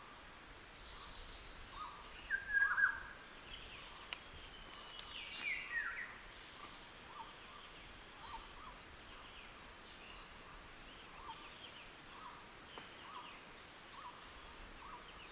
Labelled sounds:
Maroon Oriole (Oriolus traillii)
- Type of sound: call, song
- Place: Zhipu village, Phek, Nagaland, India
- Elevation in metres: 1600
- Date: 2016-04-06 08:06